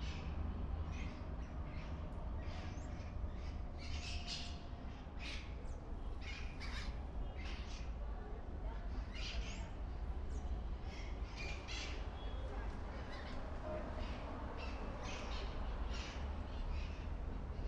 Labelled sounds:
Mitred Parakeet (Psittacara mitratus)
- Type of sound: call